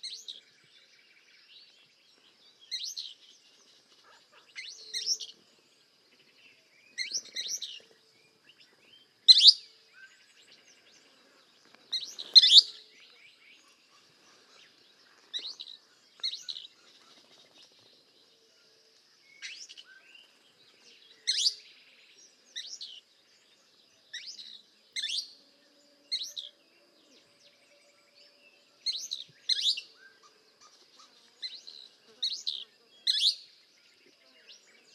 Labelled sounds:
Thick-billed Kingbird (Tyrannus crassirostris)
- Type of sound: call